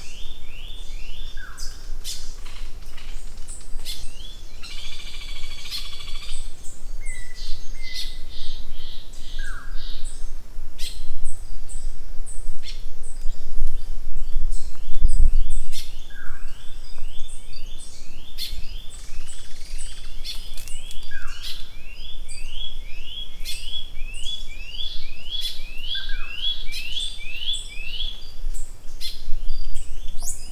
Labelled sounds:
Scrub Greenlet (Hylophilus flavipes)
- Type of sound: song